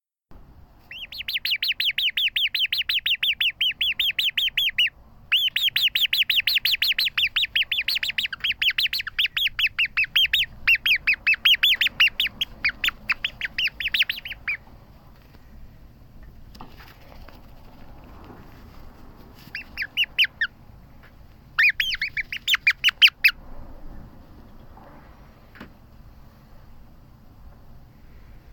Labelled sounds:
Wilson's Storm Petrel (Oceanites oceanicus)
- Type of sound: alarm call, call
- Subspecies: chilensis
- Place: Drake passage, Argentina
- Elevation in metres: 0
- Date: 2022-02-22 09:00
- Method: field recording, in the hand
- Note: Bird found on the ship. We left Ushuaia the previous day, so this bird probably arrived on board when we sailed throught he channels or close to the coast. Wing chord: 136mm. Probably chilensis subspecies by location, small size, mottled white on the belly, pale underwing